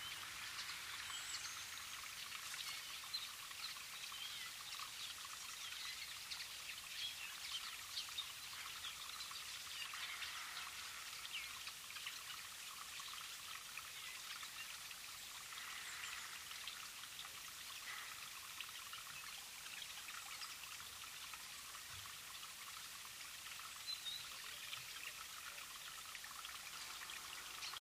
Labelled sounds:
Common Linnet (Linaria cannabina)